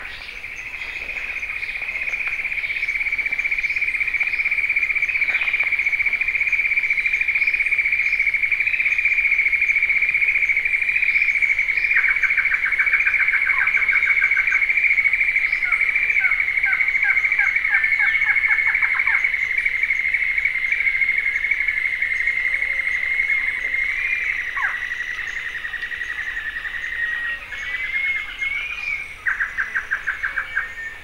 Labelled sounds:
Plain-brown Woodcreeper (Dendrocincla fuliginosa)
- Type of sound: rattle
- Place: Finca Vuelta Larga, Sucre, Venezuela
- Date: 2003-07-29 06:00
- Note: ID certainty 80%. (Archiv. tape 173 side A track 22 seq. B)